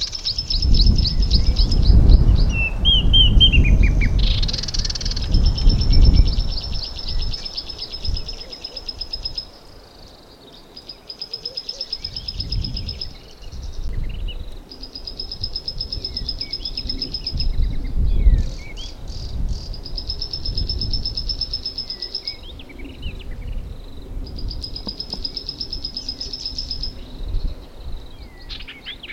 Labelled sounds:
Chestnut-vented Warbler (Curruca subcoerulea)